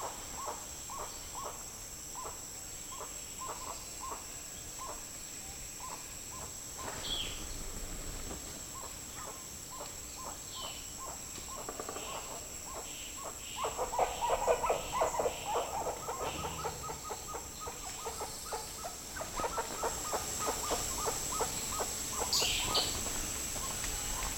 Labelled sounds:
Spix's Guan (Penelope jacquacu)
- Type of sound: call